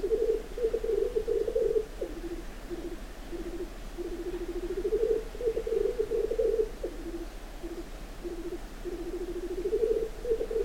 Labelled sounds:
Black Grouse (Lyrurus tetrix)